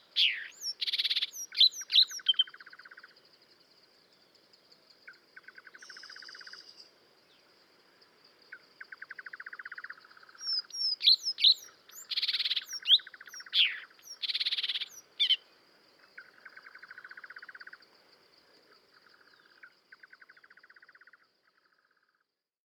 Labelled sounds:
Littoral Rock Thrush (Monticola imerina)
- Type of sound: song